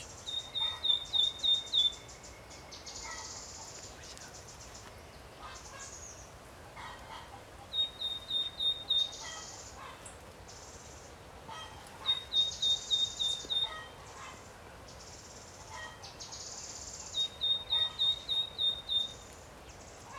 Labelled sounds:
Green-backed Tit (Parus monticolus)
- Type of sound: song
- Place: Longwozi, Chengdu, Sichuan, China
- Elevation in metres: 1200
- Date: 2022-06-05 12:03